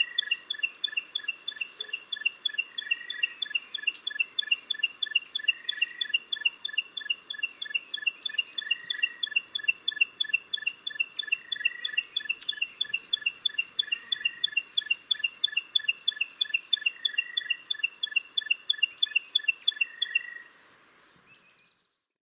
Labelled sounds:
Stierling's Wren-Warbler (Calamonastes stierlingi)
- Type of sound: song